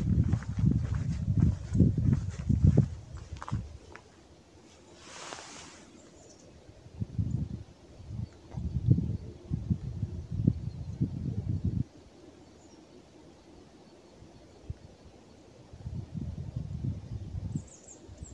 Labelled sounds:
Eurasian Treecreeper (Certhia familiaris)